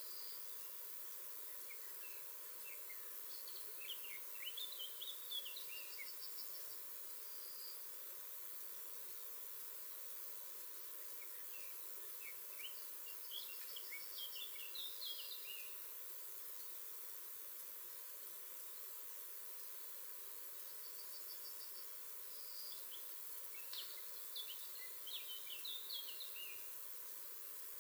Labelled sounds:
Eurasian Blackcap (Sylvia atricapilla)
- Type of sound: song